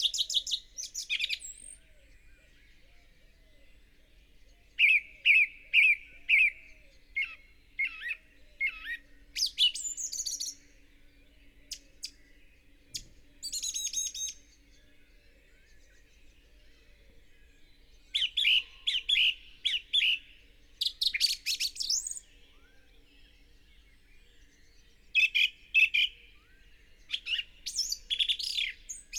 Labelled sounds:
Song Thrush (Turdus philomelos)
- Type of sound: song